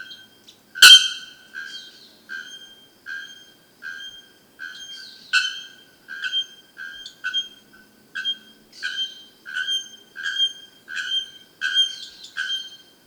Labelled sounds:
Bare-throated Bellbird (Procnias nudicollis)